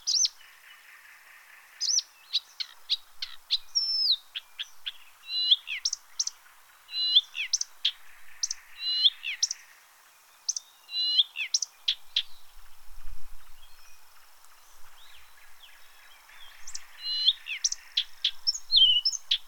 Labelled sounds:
Blyth's Reed Warbler (Acrocephalus dumetorum)